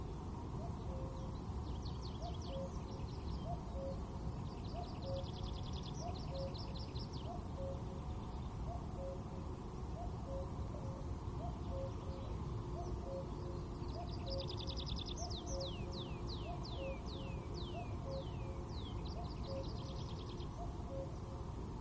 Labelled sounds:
Tree Pipit (Anthus trivialis)
- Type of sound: song
- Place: Region Hannover (near Langenhagen), Niedersachsen, Germany
- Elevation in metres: 50
- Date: 2021-06-02 20:55